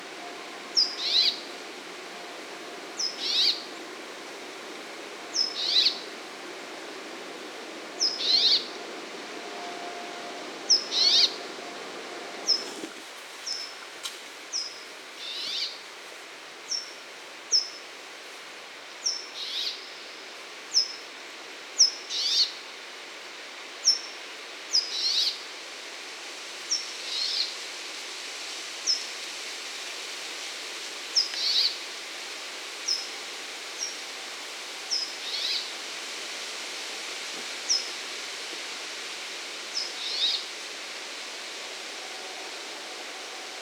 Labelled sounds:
Brambling (Fringilla montifringilla)
- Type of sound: call
- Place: Kabansky District, Buryatia, Russian Federation
- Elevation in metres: 440
- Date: 2019-06-25 21:00